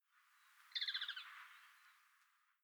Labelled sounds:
Magellanic Tapaculo (Scytalopus magellanicus)
- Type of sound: call
- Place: Punta Pelluco - Puerto Montt - Región de los Lagos - Chile, Chile
- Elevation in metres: 20
- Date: 2016-05-30 11:00